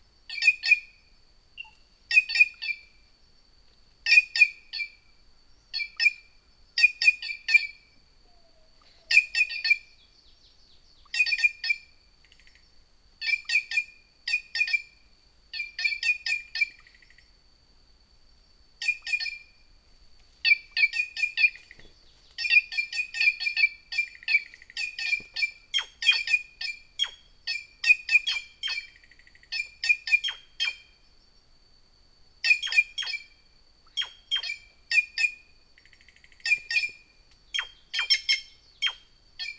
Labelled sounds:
White-naped Jay (Cyanocorax cyanopogon)